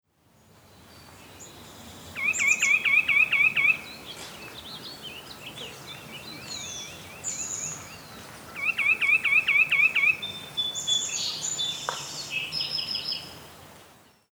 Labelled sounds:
White-breasted Nuthatch (Sitta carolinensis)
- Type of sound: song
- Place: Moraga, Contra Costa County, California, United States
- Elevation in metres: 140
- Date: 2020-03-17 11:00
- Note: Two WBNU countersinging in wooded area near creek